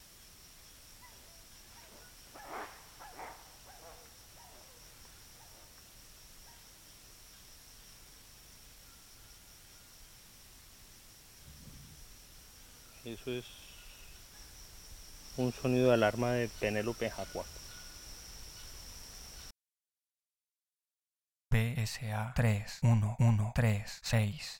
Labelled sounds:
Spix's Guan (Penelope jacquacu)
- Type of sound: call
- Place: Reserva Biológica El Zafire, Leticia, Amazonas, Colombia
- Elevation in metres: 150
- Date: 2007-12-07